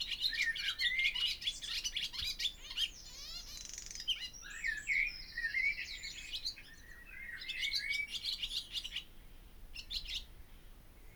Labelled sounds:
Barn Swallow (Hirundo rustica)
- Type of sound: song
- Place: Ryedale District (near Helperthorpe), North Yorkshire, England, United Kingdom
- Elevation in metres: 80
- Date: 2017-06-18 03:45